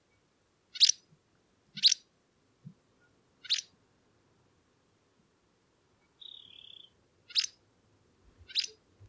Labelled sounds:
Tufted Tit-Tyrant (Anairetes parulus)
- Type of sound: call
- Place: Torres del Paine, XII Region, Chile
- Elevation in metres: 90
- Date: 2015-04-13 14:00